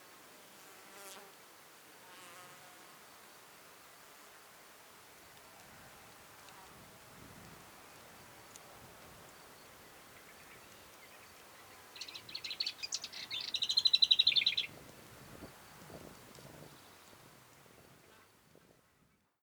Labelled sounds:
Lesser Whitethroat (Curruca curruca)
- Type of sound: song